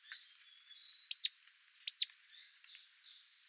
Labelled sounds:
Inca Flycatcher (Leptopogon taczanowskii)
- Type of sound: call
- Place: Bosque Shollet, Villa Rica-Oxapampa Road, Pasco, Peru
- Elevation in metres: 2400
- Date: 2015-06-07 08:00